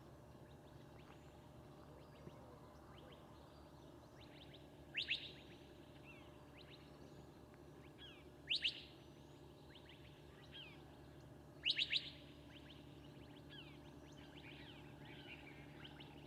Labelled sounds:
Curve-billed Thrasher (Toxostoma curvirostre)
- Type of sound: call